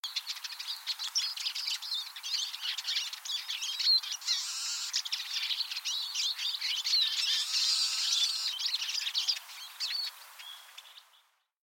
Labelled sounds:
Eurasian Siskin (Spinus spinus)
- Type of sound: call
- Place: Flühli, Entlebuch, Luzern, Switzerland
- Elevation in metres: 1400
- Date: 2016-12-12 09:30